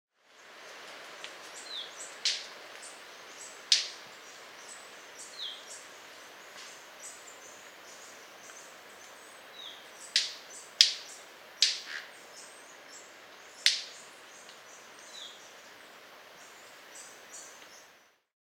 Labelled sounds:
Golden-collared Manakin (Manacus vitellinus)
- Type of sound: call and wing-snapping
- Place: Panama Rainforest discovery center, Panama
- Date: 2015-02-25 12:00